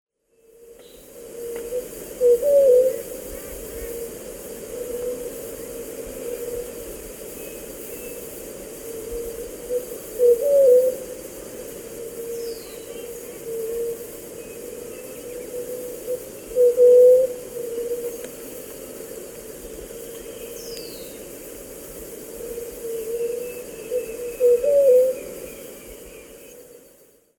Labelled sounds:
White-tipped Dove (Leptotila verreauxi)
- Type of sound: song
- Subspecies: decolor
- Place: Loja: Macará-Zapotillo road, Ecuador
- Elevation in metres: 400